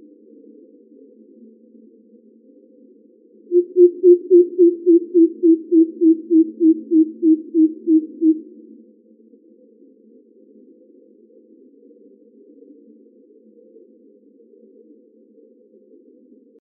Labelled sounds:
Greater Coucal (Centropus sinensis)
- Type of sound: song